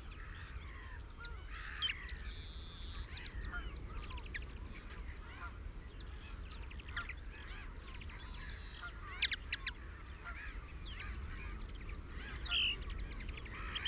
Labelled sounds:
Common Linnet (Linaria cannabina)